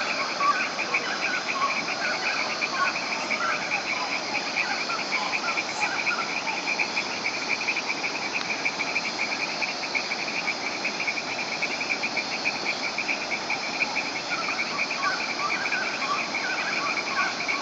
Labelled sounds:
Grey-cowled Wood Rail (Aramides cajaneus)
- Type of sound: song